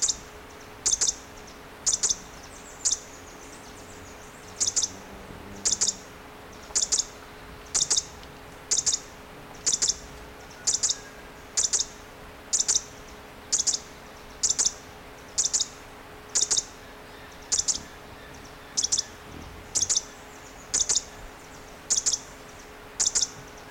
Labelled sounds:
Lesser Violetear (Colibri cyanotus)
- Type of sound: song